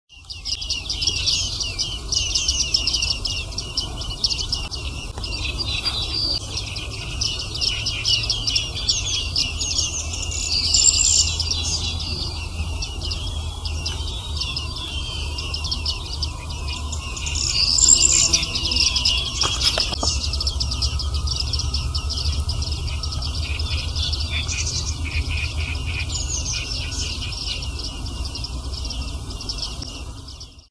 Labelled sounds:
Bearded Reedling (Panurus biarmicus)
- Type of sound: call, flight call
- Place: Colfiorito Regional Park, Umbria Region, Italy
- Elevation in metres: 750
- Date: 2011-06-20 14:00